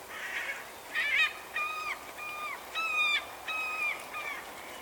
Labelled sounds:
European Herring Gull (Larus argentatus)
- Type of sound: call
- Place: Bernissart, Hainaut, Wallonie, Belgium
- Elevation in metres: 20
- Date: 2021-01-27 16:00